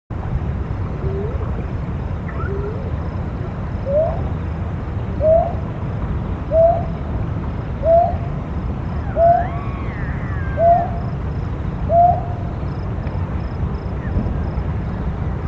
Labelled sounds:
Greater Painted-snipe (Rostratula benghalensis)
- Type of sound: song
- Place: Yutian Village, Yuanli Township, Miaoli County, Taiwan
- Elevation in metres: 110
- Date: 2018-03-22 19:18
- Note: Adult female singing in the paddy field. Around 10m away. At around 9s is the human voice far away. Tascam DR100 MKIII + Rode NTG3